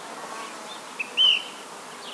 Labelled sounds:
Ash-throated Flycatcher (Myiarchus cinerascens)
- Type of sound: call
- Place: Desert Beeline Highway, Maricopa County, Arizona, United States
- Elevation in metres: 650
- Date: 2015-04-28 07:40
- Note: High pass filter ran and amplified. Softly calling. Part of a longer clip which also include XC284019, XC284020, and XC284018. House Finches in background are same as XC284022